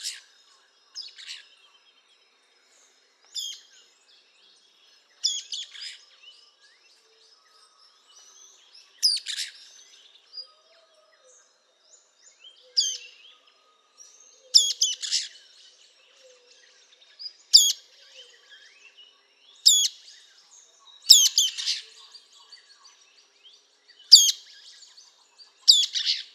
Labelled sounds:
Social Flycatcher (Myiozetetes similis)